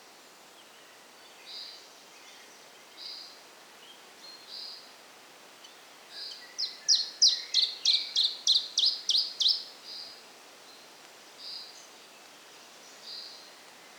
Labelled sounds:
Common Chiffchaff (Phylloscopus collybita)
- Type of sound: song